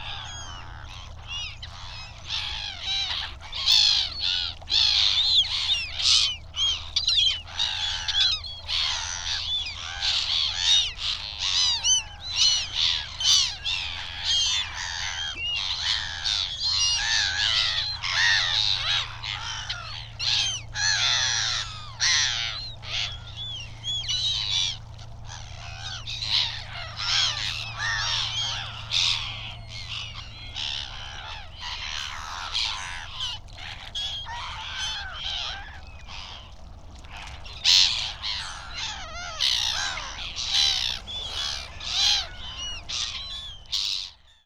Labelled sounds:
Black-headed Gull (Chroicocephalus ridibundus)
- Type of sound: Different vocalizations